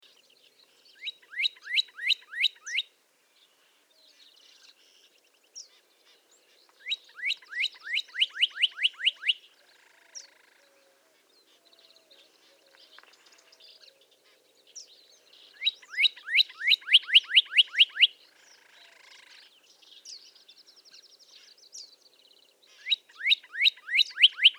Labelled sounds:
Pyrrhuloxia (Cardinalis sinuatus)
- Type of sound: song
- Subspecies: sinuatus
- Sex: male
- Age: adult
- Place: San Bernardino National Wildlife Refuge, Cochise County, Arizona, United States
- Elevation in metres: 1100
- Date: 2022-04-24 06:00
- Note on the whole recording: taking off at the end, singing from a couple of exposed perches on top of mesquites; a rare breeder here, although regular nearby